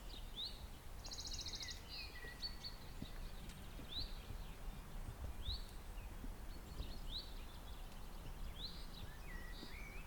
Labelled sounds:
Western Bonelli's Warbler (Phylloscopus bonelli)
- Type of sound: song
- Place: Arrondissement de Saint-Claude (near Les Rousses), Jura, Bourgogne-Franche-Comté, France
- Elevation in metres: 1100
- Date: 2023-06-10 10:47